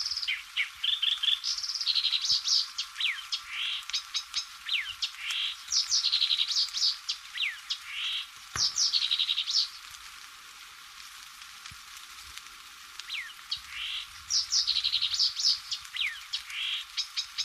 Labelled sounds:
Marsh Warbler (Acrocephalus palustris)
- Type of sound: song